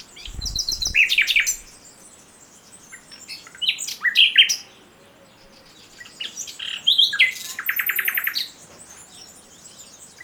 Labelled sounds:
Common Nightingale (Luscinia megarhynchos)
- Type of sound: song